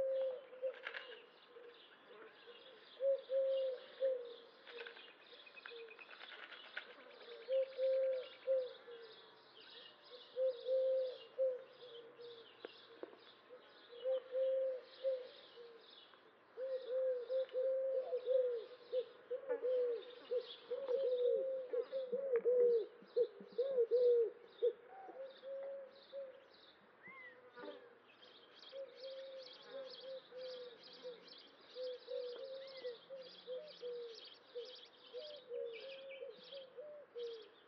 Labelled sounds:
Eurasian Collared Dove (Streptopelia decaocto)